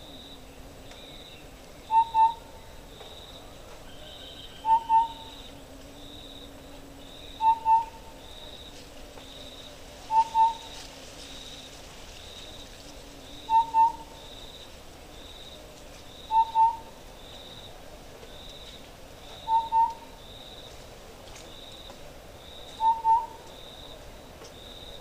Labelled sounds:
Tropical Boubou (Laniarius major)
- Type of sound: call